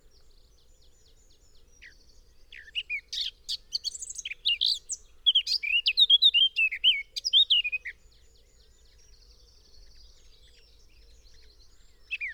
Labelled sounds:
Eurasian Blackcap (Sylvia atricapilla)
- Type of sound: song